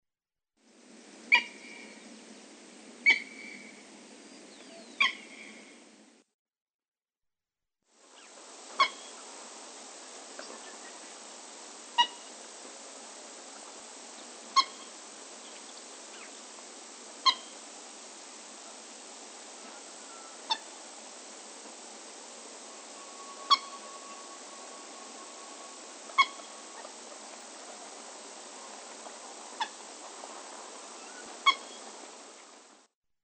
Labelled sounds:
Common Gallinule (Gallinula galeata)
- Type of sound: alarm call
- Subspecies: pauxilla
- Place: Finca El Emporio (represa), Villa de Leyva, Boyaca, Colombia
- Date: 2002-05-25